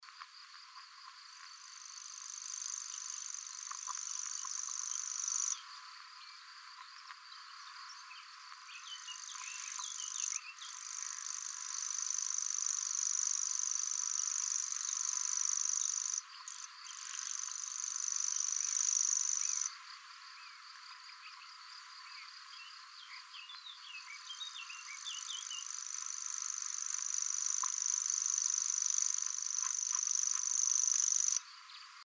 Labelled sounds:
Common Grasshopper Warbler (Locustella naevia)
- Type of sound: song
- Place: Ammersee-Ammer River mouth trails, Oberbayern, Bayern, Germany
- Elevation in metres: 550
- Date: 2017-05-13 11:00